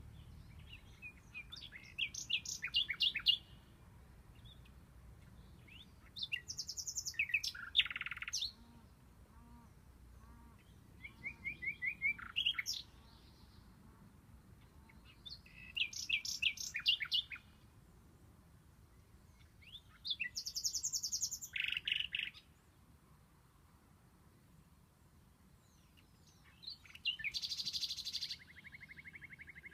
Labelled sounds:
Common Nightingale (Luscinia megarhynchos)
- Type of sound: song